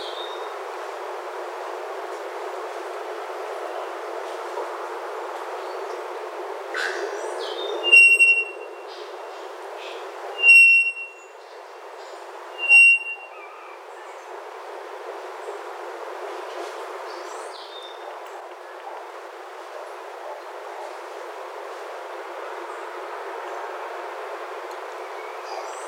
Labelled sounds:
Three-wattled Bellbird (Procnias tricarunculatus)
- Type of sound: song